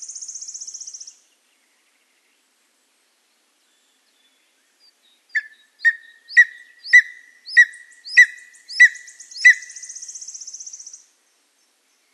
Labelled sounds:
Greater Spotted Eagle (Clanga clanga)
- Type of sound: call